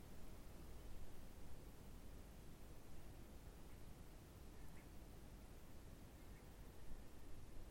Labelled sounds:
Common Quail (Coturnix coturnix)
- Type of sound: flight call, nocturnal flight call
- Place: Filey, North Yorkshire, England, United Kingdom
- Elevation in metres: 40
- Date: 2020-05-25 00:30